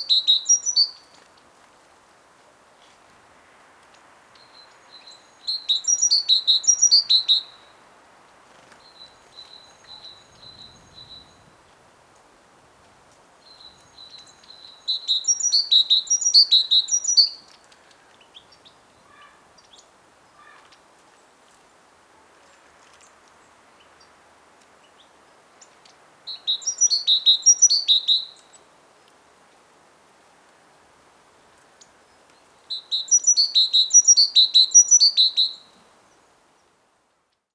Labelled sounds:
Great Tit (Parus major)
- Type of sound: song